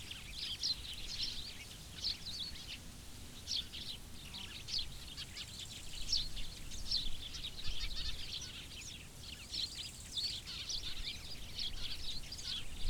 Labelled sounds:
Eurasian Tree Sparrow (Passer montanus)
- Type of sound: call